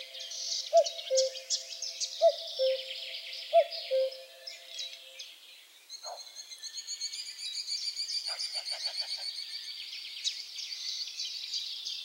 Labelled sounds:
Common Cuckoo (Cuculus canorus)